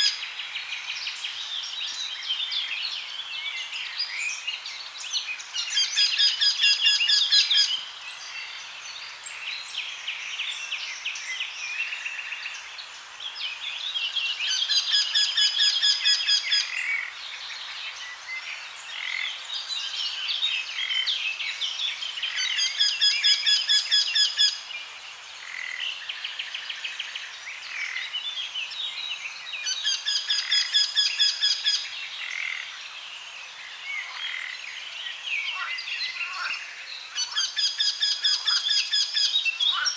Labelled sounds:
Eurasian Wryneck (Jynx torquilla)
- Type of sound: song